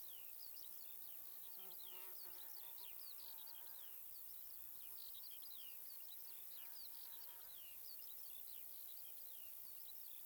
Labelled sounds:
Corn Bunting (Emberiza calandra)
- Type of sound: song